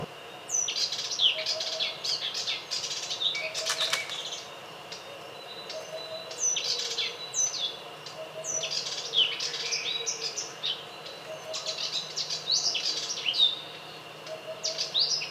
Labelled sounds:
Eurasian Blackcap (Sylvia atricapilla)
- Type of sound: imitation, song
- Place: Montpellier, Hérault, Occitanie, France
- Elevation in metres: 40
- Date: 2023-04-10 09:19